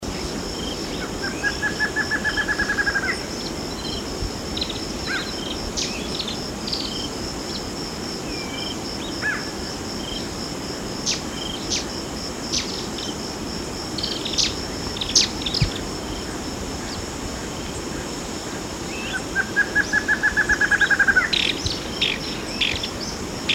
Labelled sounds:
Lined Antshrike (Thamnophilus tenuepunctatus)
- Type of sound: call, duet
- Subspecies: berlepschi
- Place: Zamora-Chinchipe: 5 km N Las Orchideas, Nangaritza Valley, Ecuador
- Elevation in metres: 850
- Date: 2007-04-11 09:20